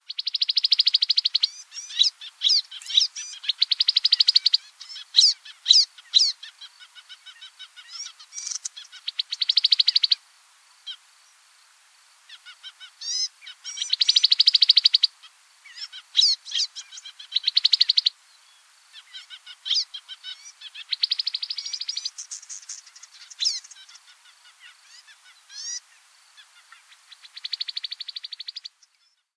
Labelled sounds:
Lazy Cisticola (Cisticola aberrans)
- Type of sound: call
- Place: Bathurst, Kap River District, Eastern Cape, South Africa
- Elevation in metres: 190
- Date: 2018-03-07 09:09
- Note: Two birds calling in a pineapple land